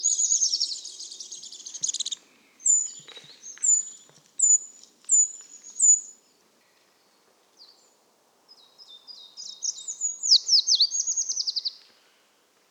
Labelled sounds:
Eurasian Treecreeper (Certhia familiaris)
- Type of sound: alarm call, call
- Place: Saint-Pierre, Jura, Bourgogne-Franche-Comté, France
- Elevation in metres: 900
- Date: 2022-03-08 16:30